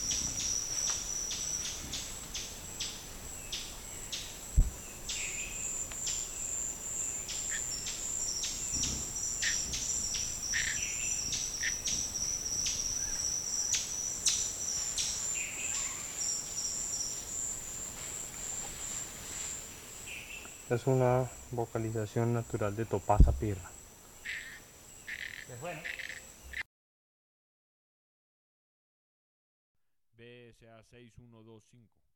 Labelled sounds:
Fiery Topaz (Topaza pyra)